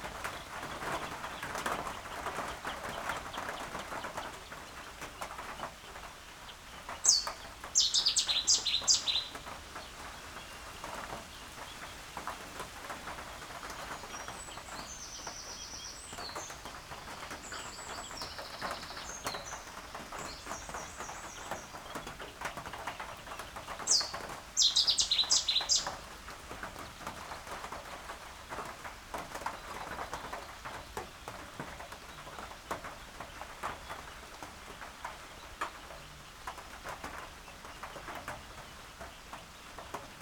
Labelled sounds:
Cetti's Warbler (Cettia cetti)
- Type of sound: song